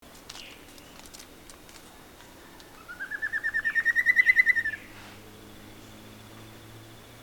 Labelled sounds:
Rusty-breasted Antpitta (Grallaricula ferrugineipectus)
- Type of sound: song
- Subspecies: rara
- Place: Laguna Tabacal, Colombia
- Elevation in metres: 1350
- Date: 2010-01-21 08:00
- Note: Sounds different to some of the other so-called subspecies. Altitude is approx